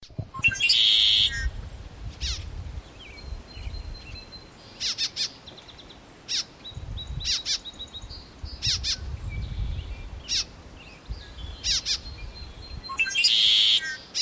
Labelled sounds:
Red-winged Blackbird (Agelaius phoeniceus)
- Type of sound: begging call, flight call, song
- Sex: male
- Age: juvenile
- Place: Port Coquitlam, Greater Vancouver, British Columbia, Canada
- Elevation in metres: 0
- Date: 2013-06-05 10:25